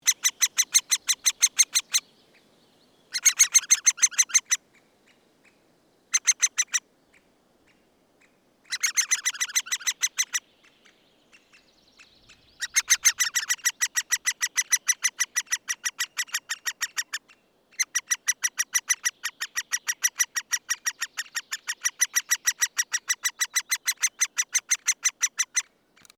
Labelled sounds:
Great Spotted Woodpecker (Dendrocopos major)
- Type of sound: call
- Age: juvenile
- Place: Gmina Kaliska, starogardzki, pomorskie, Poland
- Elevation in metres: 130
- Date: 2016-06-11 10:00